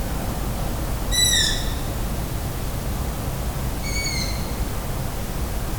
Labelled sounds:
Long-eared Owl (Asio otus)
- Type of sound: begging call
- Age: juvenile
- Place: Amersfoort, Amersfoort, Utrecht, Netherlands
- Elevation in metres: 20
- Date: 2019-05-24 23:11
- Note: 2 juveniles begging, observed flying around in gardens with their parents, and begging all night long